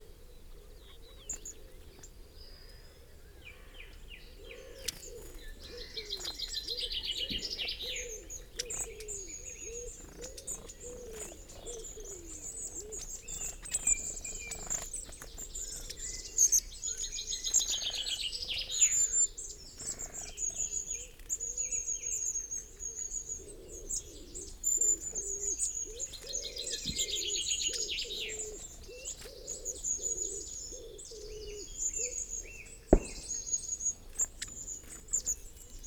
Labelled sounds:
Long-tailed Tit (Aegithalos caudatus)
- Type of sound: call
- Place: Ryedale District (near West Lutton), North Yorkshire, England, United Kingdom
- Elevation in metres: 100
- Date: 2016-06-25 07:11